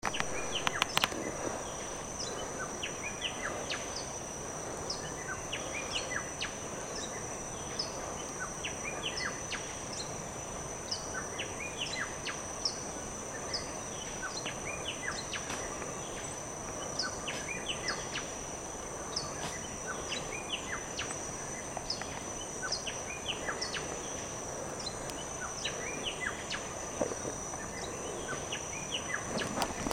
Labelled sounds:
Fiji Whistler (Pachycephala vitiensis)
- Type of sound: song
- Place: Fiji Loa, Cakaudrove, Northern Division, Fiji
- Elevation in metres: 40
- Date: 2013-06-12 07:00